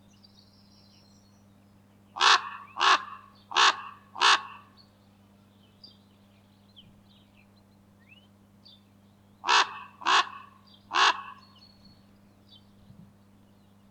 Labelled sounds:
Northern Raven (Corvus corax)
- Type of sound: alarm call